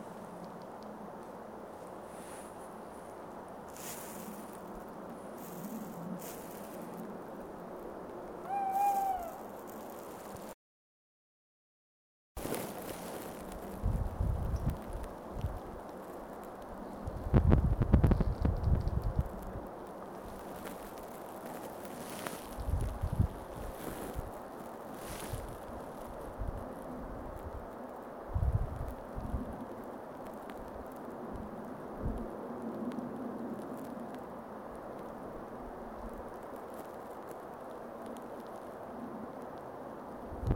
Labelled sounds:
Tawny Owl (Strix aluco)
- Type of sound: song